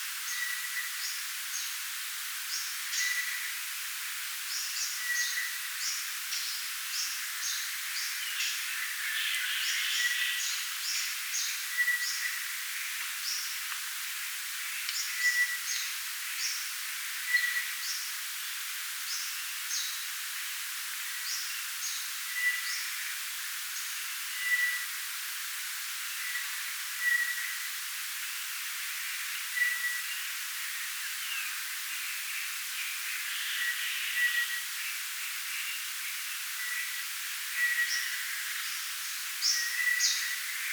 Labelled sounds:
Dark Batis (Batis crypta)
- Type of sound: call
- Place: Dibililo camp, Mafwemiro forest, Mpwapwa, Dodoma Region, Tanzania
- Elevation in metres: 1972
- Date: 2019-06-13 07:02